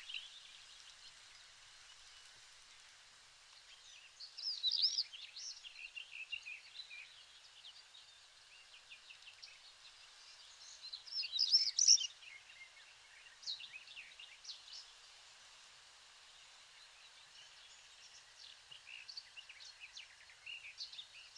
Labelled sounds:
European Stonechat (Saxicola rubicola)
- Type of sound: song